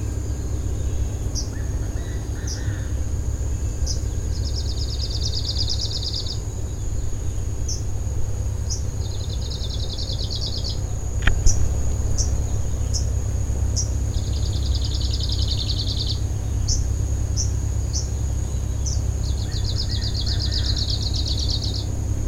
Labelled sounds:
Arctic Warbler (Phylloscopus borealis)